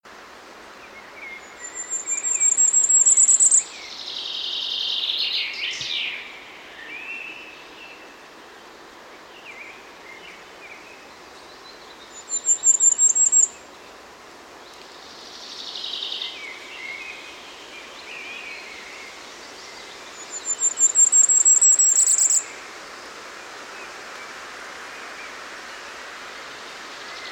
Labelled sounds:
Common Firecrest (Regulus ignicapilla)
- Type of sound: song
- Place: Uppsala, Uppsala, Uppsala län, Sweden
- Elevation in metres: 20
- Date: 2019-06-10 13:30
- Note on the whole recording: This recording is made in a forest area next to a smaller community. The forest consists of the most tall fir trees. larch and some birches. The common firecrest sings in duet with a chaffinch